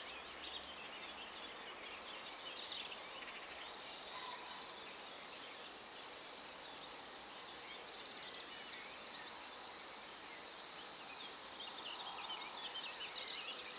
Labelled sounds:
Savi's Warbler (Locustella luscinioides)